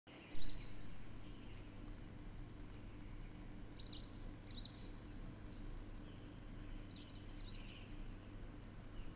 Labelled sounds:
White Wagtail (Motacilla alba)
- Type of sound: flight call
- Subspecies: leucopsis
- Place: Shanghai, Shanghai, China
- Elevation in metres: 30
- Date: 2022-05-13 17:13